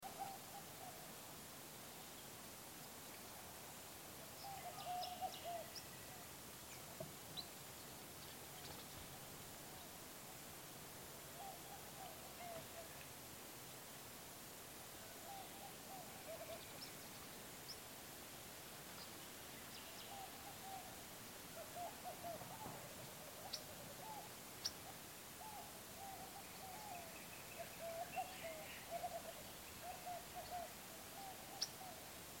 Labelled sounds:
Bar-shouldered Dove (Geopelia humeralis)
- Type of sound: call, song
- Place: Tiwi, City of Darwin, Northern Territory, Australia
- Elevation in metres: 10
- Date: 2022-06-11 08:15
- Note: Several birds calling from vegetation near a creek